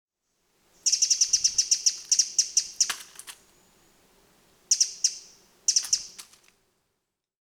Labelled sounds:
Eurasian Wren (Troglodytes troglodytes)
- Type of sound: call
- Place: Sainte-Colombe-sur-Guette, Aude, Occitanie, France
- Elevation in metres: 1200
- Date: 2022-10-30 18:30